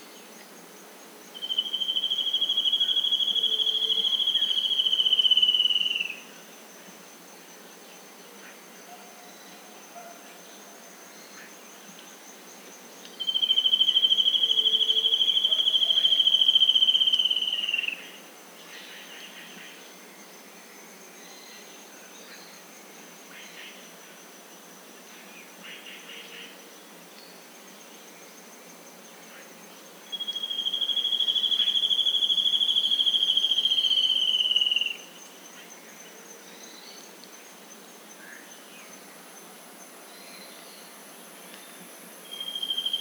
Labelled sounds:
Spot-backed Antshrike (Hypoedaleus guttatus)
- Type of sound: song